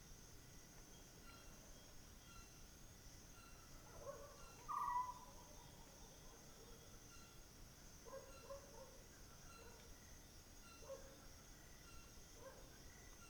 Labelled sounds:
African Scops Owl (Otus senegalensis)
- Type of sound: song